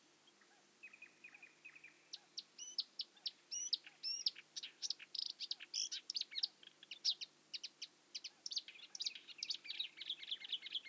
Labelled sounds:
Marsh Warbler (Acrocephalus palustris)
- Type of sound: song
- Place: Petgärde träsk, Öland, Sweden
- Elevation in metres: 0
- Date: 1979-06-04 23:00
- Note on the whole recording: A skilled singer in a bush close to the lake. No wind, +10 degrees. (Old tape recording.)